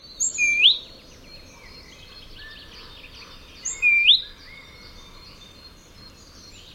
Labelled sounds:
Great Tit (Parus major)
- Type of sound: call
- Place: Hämeenlahti, Jyväskylä, Central Finland, Finland
- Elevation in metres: 80
- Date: 2009-05-21 06:30